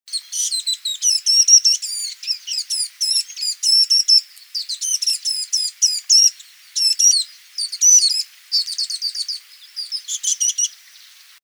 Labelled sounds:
Reunion Grey White-eye (Zosterops borbonicus)
- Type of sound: song
- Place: La Roche Ecrite Nature Reserve, Réunion, France
- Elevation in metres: 1500
- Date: 2012-11-23